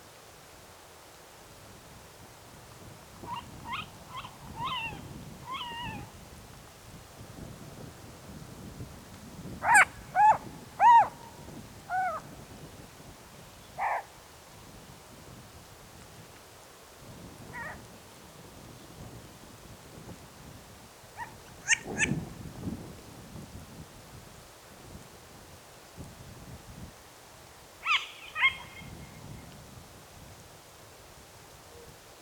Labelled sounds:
Long-eared Owl (Asio otus)
- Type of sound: alarm call
- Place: Chassey, Côte-d'Or, Bourgogne-Franche-Comté, France
- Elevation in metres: 320
- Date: 2022-12-28 00:57